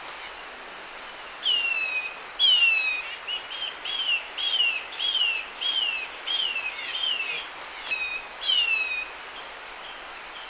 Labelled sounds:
Ashy-headed Babbler (Pellorneum cinereiceps)
- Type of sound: song
- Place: Iwahig, Palawan, Philippines
- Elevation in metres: 80
- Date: 2015-01-28 08:00